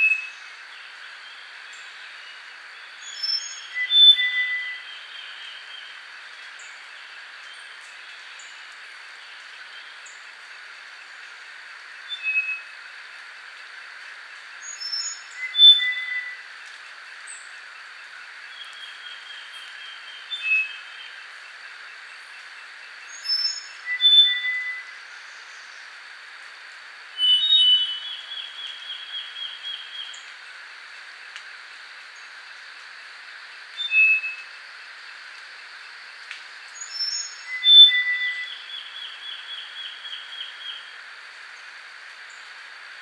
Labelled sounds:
Black-faced Solitaire (Myadestes melanops)
- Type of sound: song